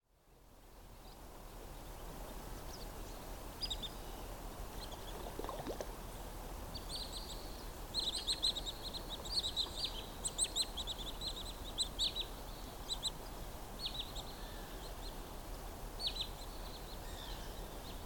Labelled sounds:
Wood Sandpiper (Tringa glareola)
- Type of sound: call, flight call
- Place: Robertsfors Ö, Robertsfors Municipality, Västerbottens län, Sweden
- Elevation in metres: 0
- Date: 2022-07-25 22:30